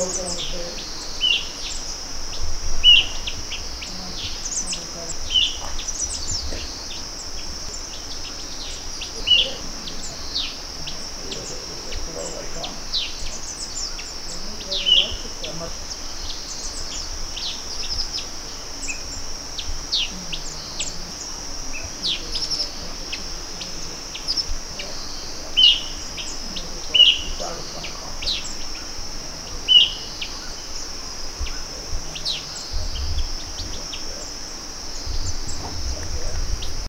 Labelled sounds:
Whiskered Yuhina (Yuhina flavicollis)
- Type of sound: call
- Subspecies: flavicollis
- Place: Narphung, Trashigang, Bhutan
- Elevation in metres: 2100
- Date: 2012-11-21 11:00